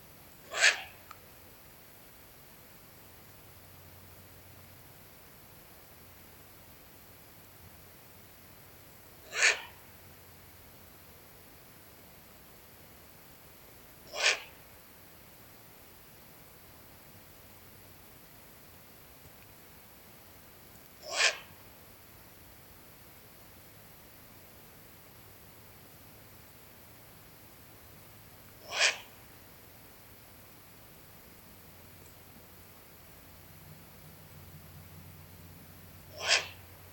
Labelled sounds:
Ural Owl (Strix uralensis)
- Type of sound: call